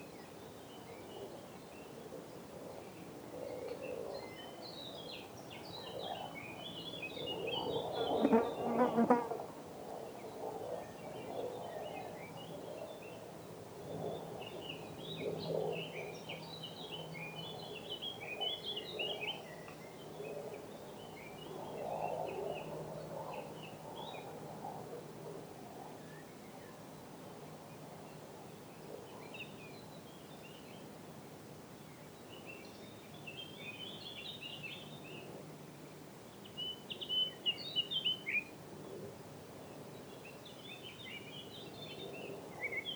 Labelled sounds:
Eurasian Blackcap (Sylvia atricapilla)
- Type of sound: song